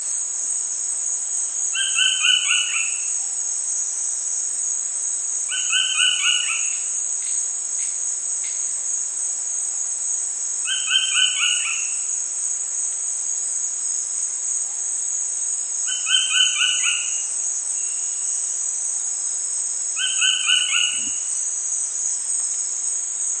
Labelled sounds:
Buff-throated Foliage-gleaner (Automolus ochrolaemus)
- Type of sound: song
- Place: Kourou, piste de la Montagne Plomb, French Guiana
- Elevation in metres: 10
- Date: 2019-04-30 11:00